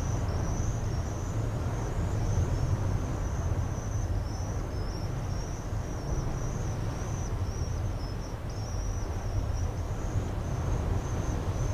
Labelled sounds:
White-rumped Swift (Apus caffer)